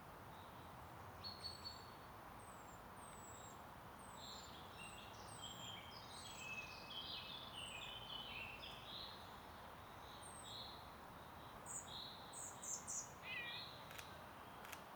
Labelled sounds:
Collared Flycatcher (Ficedula albicollis)
- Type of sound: song